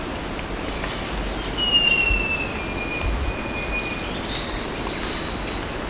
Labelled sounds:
Cinereous Mourner (Laniocera hypopyrra)
- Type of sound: call
- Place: Noel Kempff Mercado National Park, El Ecanto, Bolivia
- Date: 2002-10-31
- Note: single secondary call. Habitat: Evergreen lowland forest, Terra firme forest. Ref: NKM03A167